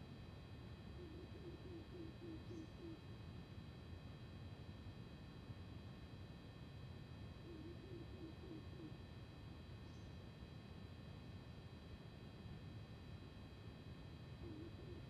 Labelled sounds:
Spectacled Imperial Pigeon (Ducula perspicillata)
- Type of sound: song